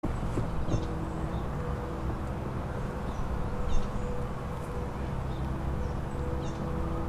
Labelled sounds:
Eurasian Blackcap (Sylvia atricapilla)
- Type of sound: call
- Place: parque del alamillo, sevilla, andalucía, Spain
- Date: 2014-01-27
- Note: Calls of a bir perched on a litle tree. Great urban park with natural vegetation. Llamadas de un individuo posado en un pequeño árbol. Gran parque periurbano con gran cantidad de árboles y arbustos autóptonos